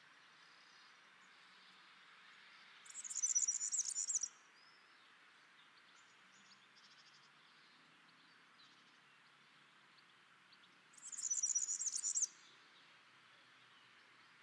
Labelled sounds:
European Serin (Serinus serinus)
- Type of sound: song